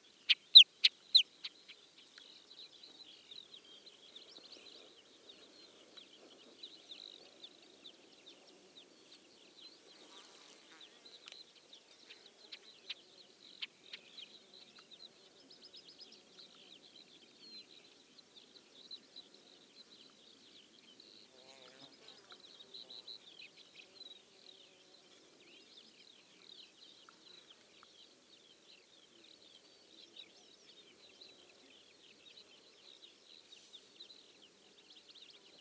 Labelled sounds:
Isabelline Wheatear (Oenanthe isabellina)